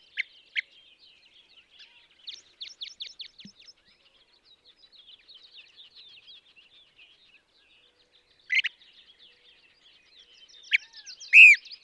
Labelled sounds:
Brown-crested Flycatcher (Myiarchus tyrannulus)
- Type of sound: call